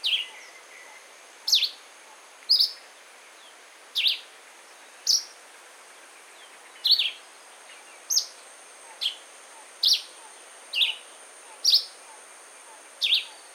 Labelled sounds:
Yellow-green Vireo (Vireo flavoviridis)
- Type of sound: song